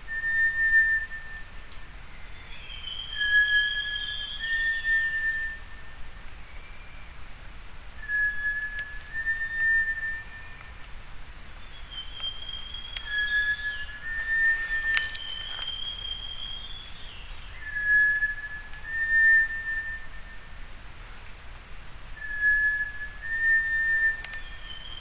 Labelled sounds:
Cinereous Tinamou (Crypturellus cinereus)
- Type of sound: song